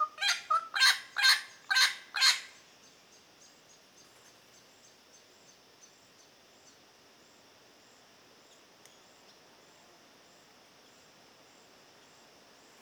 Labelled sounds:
Little Wattlebird (Anthochaera chrysoptera)